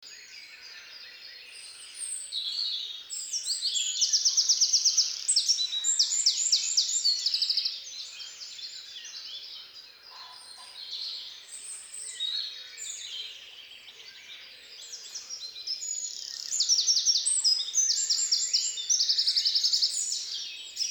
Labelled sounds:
Eurasian Wren (Troglodytes troglodytes)
- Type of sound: song
- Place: La Ferté-Beauharnais, Loir-et-Cher, Centre, France
- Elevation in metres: 100
- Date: 1993-05-21 09:30